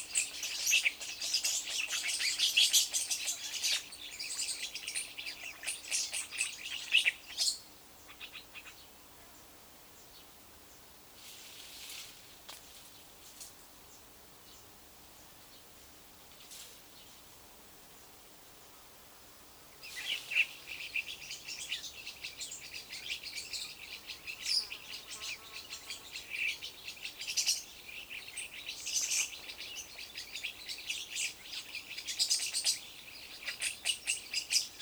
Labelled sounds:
Rosy Starling (Pastor roseus)